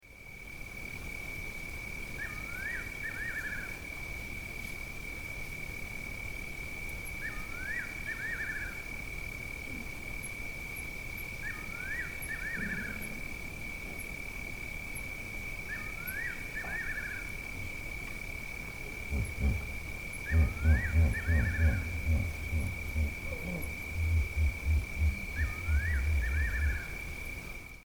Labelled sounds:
Fiery-necked Nightjar (Caprimulgus pectoralis)
- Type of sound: song
- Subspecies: fervidus
- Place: Mvuu, Liwonde, Malawi
- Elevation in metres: 480
- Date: 2009-09-08 23:10
- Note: Note Hippo in background